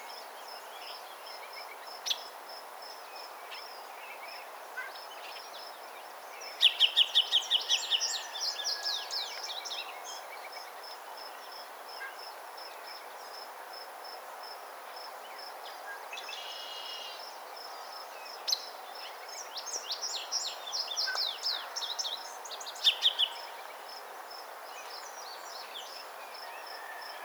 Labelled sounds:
Yellow-breasted Chat (Icteria virens)
- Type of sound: song